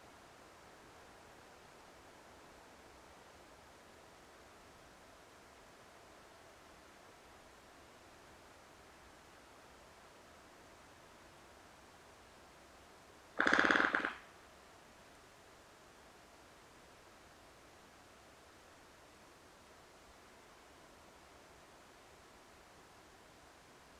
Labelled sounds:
Eurasian Three-toed Woodpecker (Picoides tridactylus)
- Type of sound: drumming